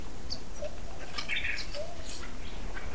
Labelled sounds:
Olivaceous Elaenia (Elaenia mesoleuca)
- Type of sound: song
- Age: adult
- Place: Itamonte, Minas Gerais, Brazil
- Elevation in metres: 2100
- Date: 2021-09-24 9:31